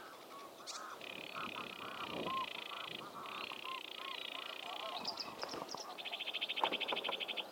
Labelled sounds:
Sedge Warbler (Acrocephalus schoenobaenus)
- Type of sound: imitation, mimicry/imitation
- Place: Lexmond, Vijfheerenlanden, Zuid-Holland, Netherlands
- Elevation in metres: 0
- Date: 2020-04-17 09:30